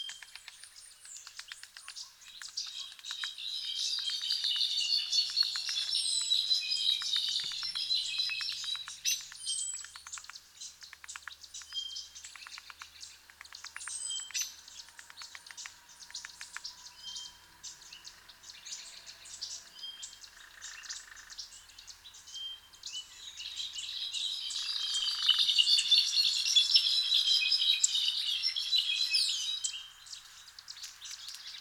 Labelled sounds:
Brown-backed Solitaire (Myadestes occidentalis)
- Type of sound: song
- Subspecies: occidentalis
- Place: Cabañas Terrasas de la Tierra, San Sebastián Río Hondo, San Mateo Río Hondo, Oaxaca, Mexico
- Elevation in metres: 2300
- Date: 2020-12-15 07:30